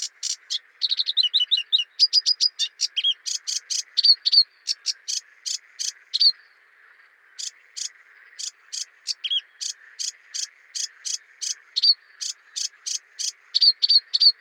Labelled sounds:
Sedge Warbler (Acrocephalus schoenobaenus)
- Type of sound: song